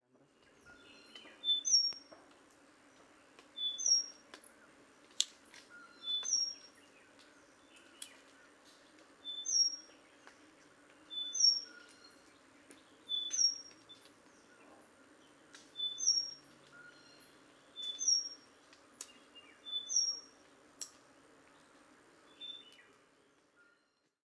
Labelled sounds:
Large-billed Leaf Warbler (Phylloscopus magnirostris)
- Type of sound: call
- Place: Aralam Wildlife Sanctuary, India
- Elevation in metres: 100
- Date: 2023-03-12 10:30